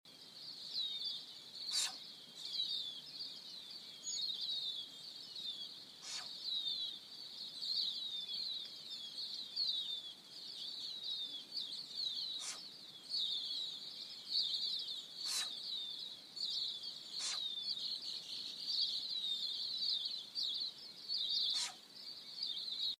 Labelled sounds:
Pheasant Coucal (Centropus phasianinus)
- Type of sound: call
- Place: Broome Bird Observatory, Western Australia, Australia
- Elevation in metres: 20
- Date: 2015-02-25 08:00
- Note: Calling from edge of pindan. A short raspy call, repeated. Yellow White-eyes calling continuously in background